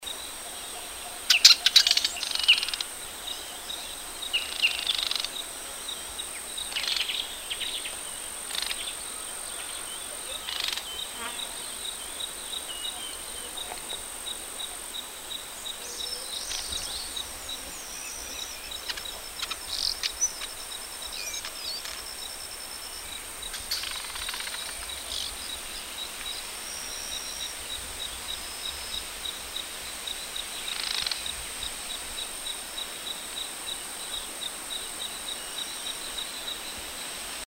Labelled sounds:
Malagasy Brush Warbler (Nesillas typica)
- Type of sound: call
- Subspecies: typica
- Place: Andasibe, Perinet, Toamasina, Madagascar
- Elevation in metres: 950
- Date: 2013-11-04 09:00